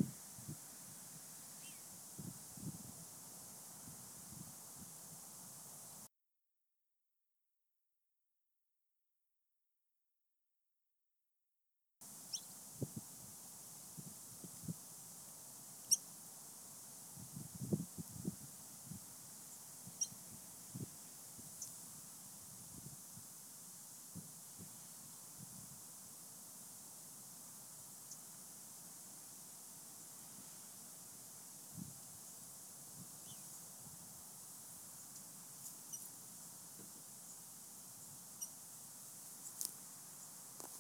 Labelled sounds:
Rose-breasted Grosbeak (Pheucticus ludovicianus)
- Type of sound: flight call